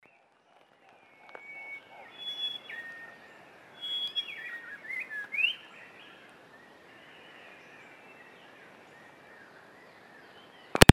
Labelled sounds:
Rubeho Warbler (Scepomycter rubehoensis)
- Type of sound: song
- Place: Ukaguru Mts., Tanzania
- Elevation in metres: 1000
- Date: 2017-11-20 06:30